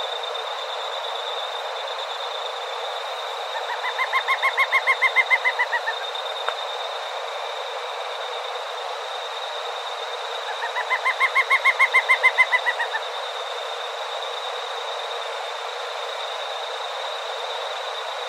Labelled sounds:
Koepcke's Screech Owl (Megascops koepckeae)
- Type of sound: song